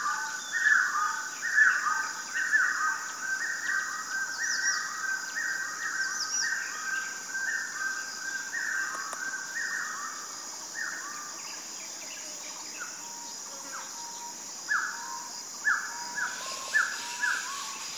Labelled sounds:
Taiwan Partridge (Arborophila crudigularis)